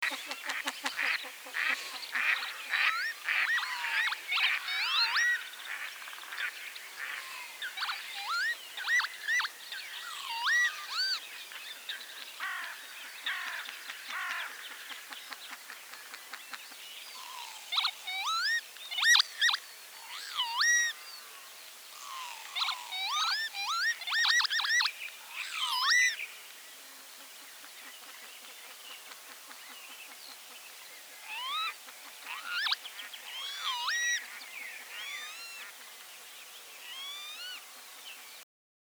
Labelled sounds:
Northern Lapwing (Vanellus vanellus)
- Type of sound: duet, flight call, song
- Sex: female, male
- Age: adult
- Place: Egelsee, near Hofstetten, Landsberg/Lech, Upper Bavaria, Bavaria, Germany
- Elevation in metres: 650
- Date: 2012-03-18 07:03
- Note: two Northern Lapwings in their breeding area, singing together in flight, strophes partly overlapping